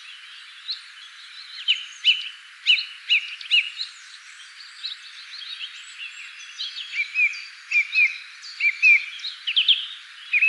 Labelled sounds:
Song Thrush (Turdus philomelos)
- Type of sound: song